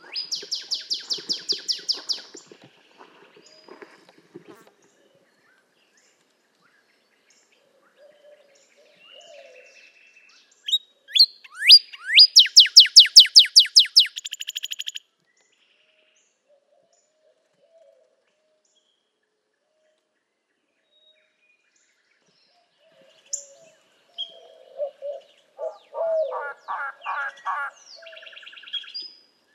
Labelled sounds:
Elegant Trogon (Trogon elegans)
- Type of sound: song